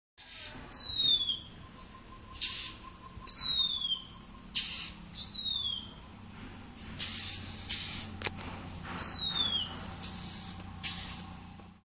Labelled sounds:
Philippine Magpie-Robin (Copsychus mindanensis)
- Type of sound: call
- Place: CPAC, Murcia, Negros Occidental, Western Visayas, Philippines
- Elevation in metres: 220
- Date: 2016-11-07 09:00
- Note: Bird seen prior to recording